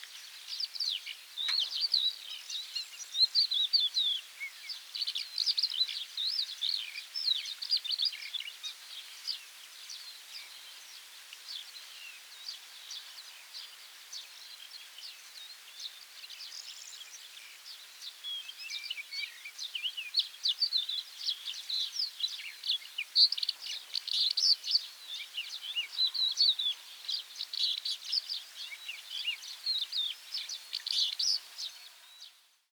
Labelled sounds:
Crested Lark (Galerida cristata)
- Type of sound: song